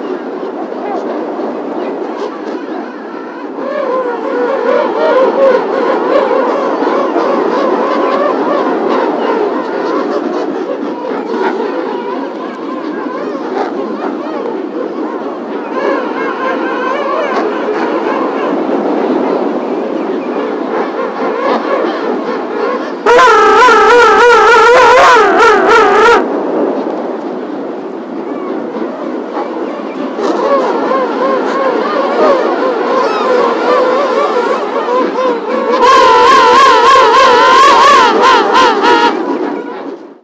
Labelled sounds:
King Penguin (Aptenodytes patagonicus)
- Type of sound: call